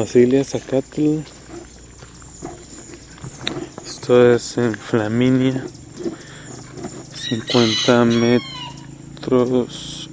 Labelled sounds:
Rufous-tailed Hummingbird (Amazilia tzacatl)
- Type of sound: song